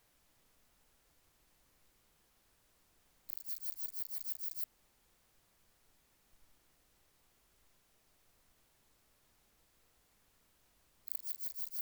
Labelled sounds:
Akarnanika Greek Bush-cricket (Parnassiana nigromarginata)
- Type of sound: calling song